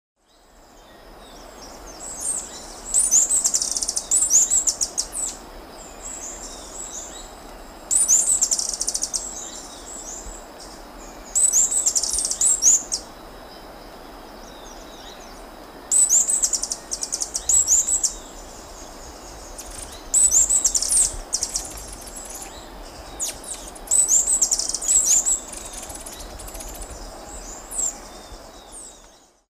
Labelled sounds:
Andean Emerald (Uranomitra franciae)
- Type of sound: call, song
- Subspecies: viridiceps
- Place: Pichincha: 1-4 km SSW of Tandayapa, Ecuador
- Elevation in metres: 1900